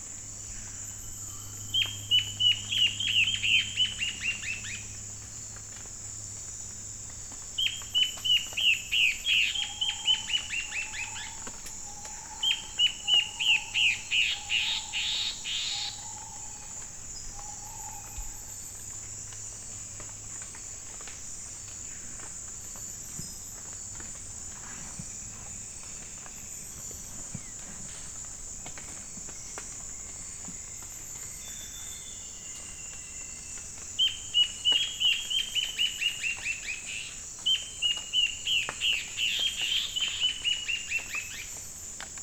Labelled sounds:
Peruvian Warbling Antbird (Hypocnemis peruviana)
- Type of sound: song